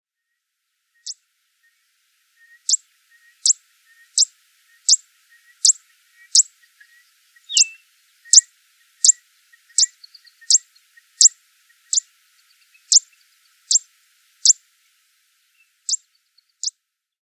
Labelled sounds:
Zitting Cisticola (Cisticola juncidis)
- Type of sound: call
- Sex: male
- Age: adult
- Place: City of Matlosana (near Potchefstroom), Southern DC, North West, South Africa
- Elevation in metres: 1400
- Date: 2020-12-27 15:30
- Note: Calling from large grassy area next to large farm dam. All the while circling high in the air